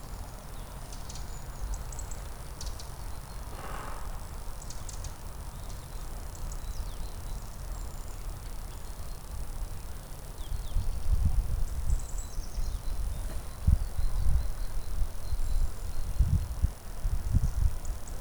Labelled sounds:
Great Spotted Woodpecker (Dendrocopos major)